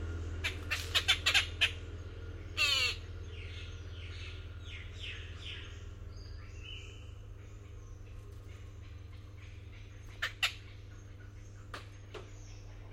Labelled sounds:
Seychelles Bulbul (Hypsipetes crassirostris)
- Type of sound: call
- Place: Baie Sainte Anne, Seychelles
- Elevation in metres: 180
- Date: 2017-10-23 15:30